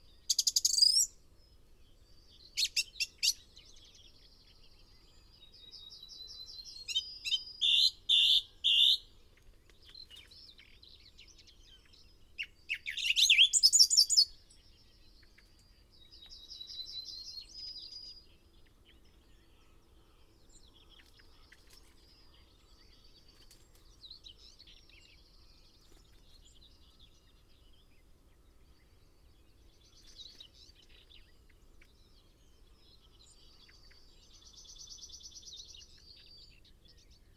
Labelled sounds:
Song Thrush (Turdus philomelos)
- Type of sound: song